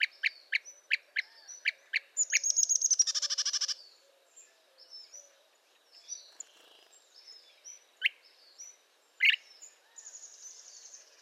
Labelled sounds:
Brown-crested Flycatcher (Myiarchus tyrannulus)